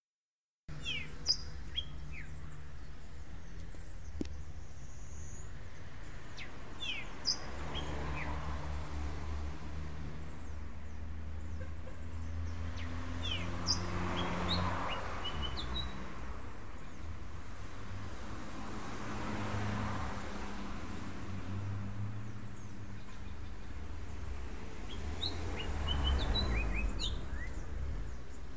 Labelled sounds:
Olivaceous Saltator (Saltator olivascens)
- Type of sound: song
- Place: Sabaneta, Antioquia, Colombia
- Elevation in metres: 1600
- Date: 2014-06-30 17:13
- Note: On a tree next to the road, singing for a while and foraging to the road